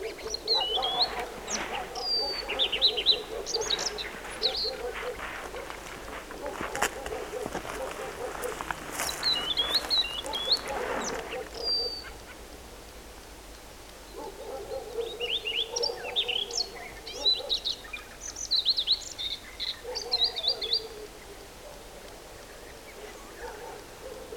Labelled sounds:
Siberian Rubythroat (Calliope calliope)
- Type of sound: song